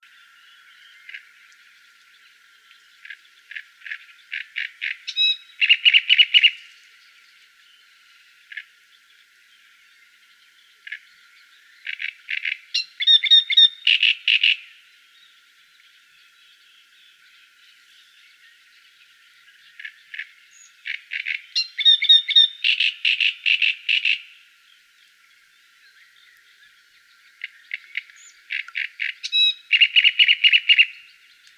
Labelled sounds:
Great Reed Warbler (Acrocephalus arundinaceus)
- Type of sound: song
- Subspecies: arundinaceus
- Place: Forsmarksåns mynning, Östhammar, Uppsala County, Sweden
- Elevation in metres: 0
- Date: 2013-06-24 23:08